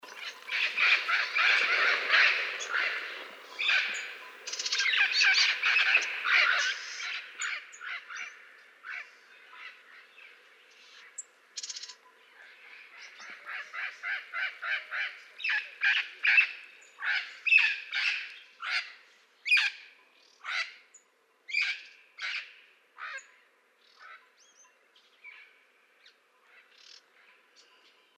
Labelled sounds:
Lilac-crowned Amazon (Amazona finschi)
- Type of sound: call
- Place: Arroyo La Aduana, Álamos, Sonora, Mexico
- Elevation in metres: 600
- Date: 2016-03-25 08:26
- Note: calls in exploding flight from where feeding